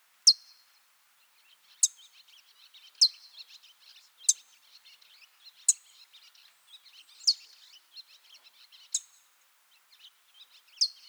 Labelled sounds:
Striped Sparrow (Oriturus superciliosus)
- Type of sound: call